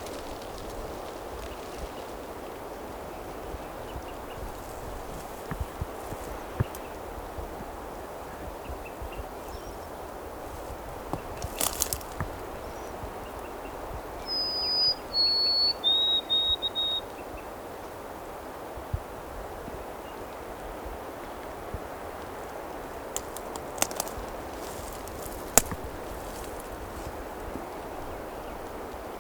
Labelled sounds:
White-throated Sparrow (Zonotrichia albicollis)
- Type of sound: song